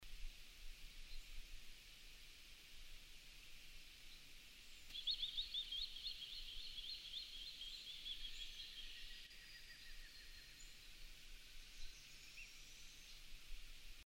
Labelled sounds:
Swallow-tailed Kite (Elanoides forficatus)
- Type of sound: song
- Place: Linha Emília, Dois Lajeados, Rio Grande do Sul, Brazil
- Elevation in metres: 200
- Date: 2009-09-18